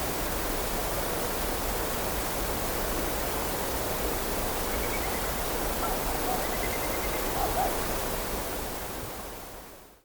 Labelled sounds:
Eurasian Whimbrel (Numenius phaeopus)
- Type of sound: nocturnal flight call
- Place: Niton, Isle of Wight, England, United Kingdom
- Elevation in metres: 90
- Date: 2021-04-27 21:15